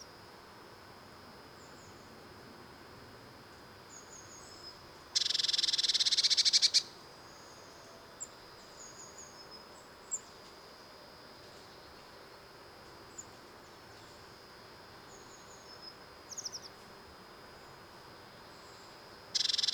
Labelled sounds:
Eurasian Blue Tit (Cyanistes caeruleus)
- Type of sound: call